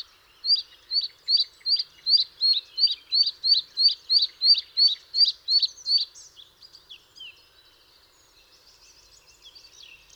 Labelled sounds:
Bluethroat (Luscinia svecica)
- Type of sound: song